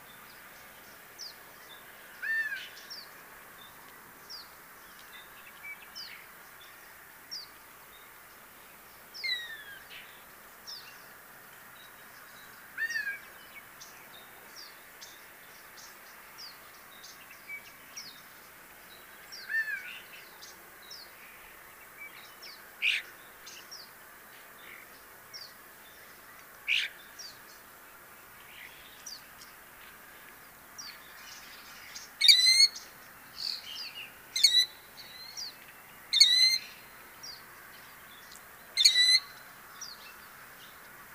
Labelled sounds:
Common Starling (Sturnus vulgaris)
- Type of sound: song